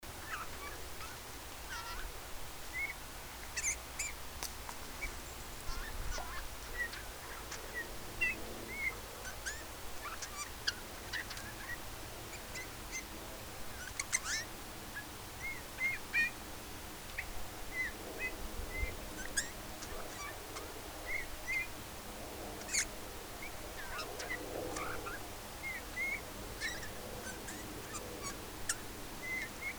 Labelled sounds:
Eurasian Bullfinch (Pyrrhula pyrrhula)
- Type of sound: song, subsong
- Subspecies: pyrrhula
- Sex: female
- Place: Łomianki (near Łomianki Dolne), Warsaw West County, Masovian Voivodeship, Poland
- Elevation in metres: 80
- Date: 2013-03-05 14:50
- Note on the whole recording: Relative distance 1,5m bird in female plumage in the flock with other 4 also females